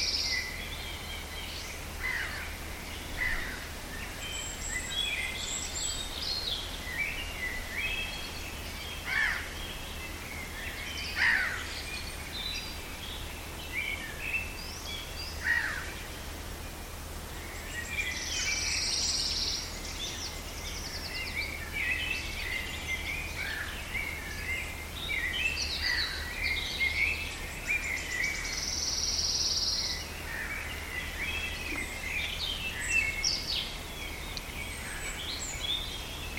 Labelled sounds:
Wood Warbler (Phylloscopus sibilatrix)
- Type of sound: song